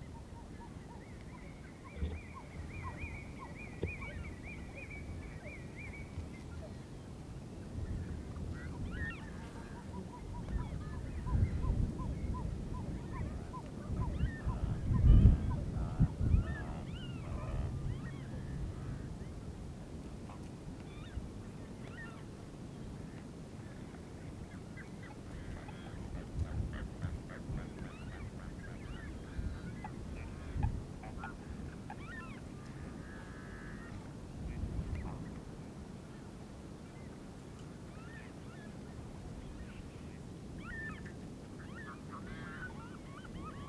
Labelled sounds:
American Coot (Fulica americana)
- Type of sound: call